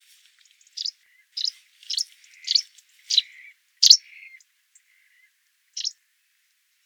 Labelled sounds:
Cetti's Warbler (Cettia cetti)
- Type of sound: call
- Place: Grosseto, Provincia di Grosseto, Toscana, Italy
- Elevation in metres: 0
- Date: 2011-01-14 16:00